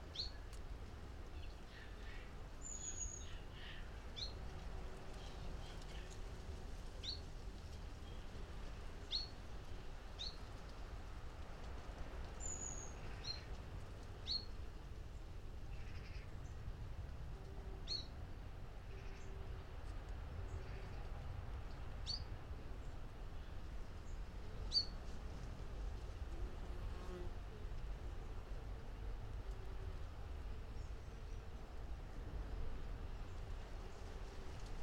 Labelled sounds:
Common Chiffchaff (Phylloscopus collybita)
- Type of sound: call